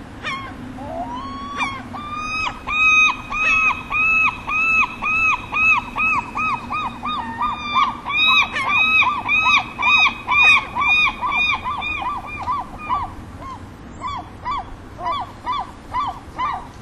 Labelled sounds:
Glaucous-winged Gull (Larus glaucescens)
- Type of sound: call